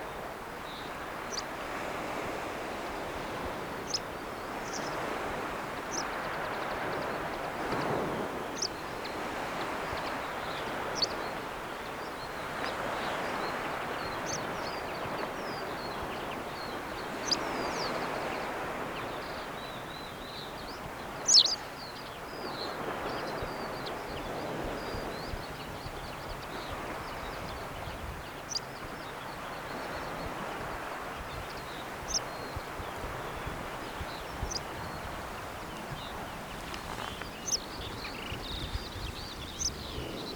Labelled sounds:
White Wagtail (Motacilla alba)
- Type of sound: call